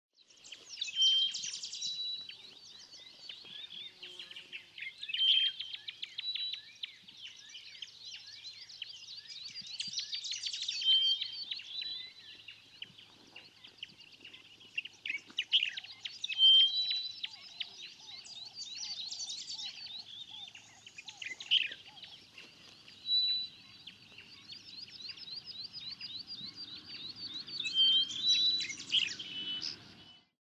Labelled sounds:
Rosy-patched Bushshrike (Telophorus cruentus)
- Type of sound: song
- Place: South of Yabello, Ethiopia
- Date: 2015-12-15 8:30